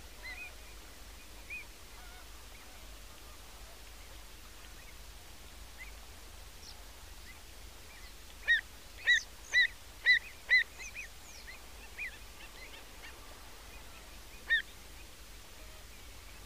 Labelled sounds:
Pied Avocet (Recurvirostra avosetta)
- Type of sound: call